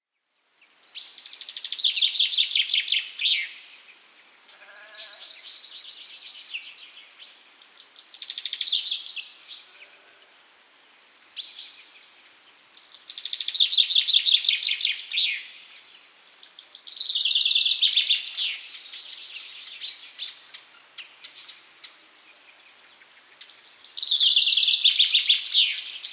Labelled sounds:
Common Chaffinch (Fringilla coelebs)
- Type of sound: call, song
- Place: Serranía de Ronda (near Parauta), Málaga, Andalucía, Spain
- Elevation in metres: 1300
- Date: 2016-03-20 08:00